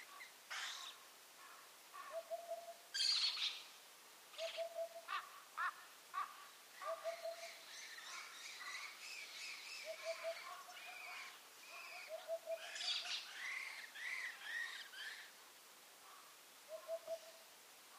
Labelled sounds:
Eurasian Hoopoe (Upupa epops)